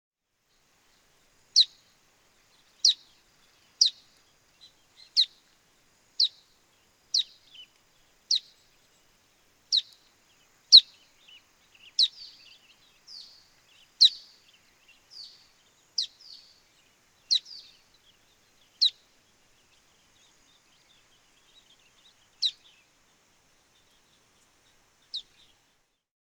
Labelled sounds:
Brown Prinia (Prinia polychroa)
- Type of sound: call
- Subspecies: polychroa
- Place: Gunung Halimun-Salak National Park, West Java, Indonesia
- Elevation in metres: 1600
- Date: 2023-01-02 12:30